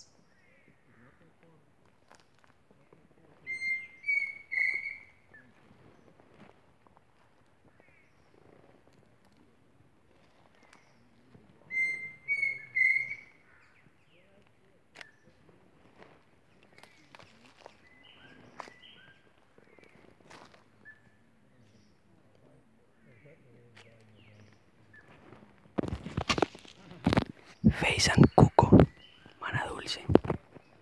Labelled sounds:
Pheasant Cuckoo (Dromococcyx phasianellus)
- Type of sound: song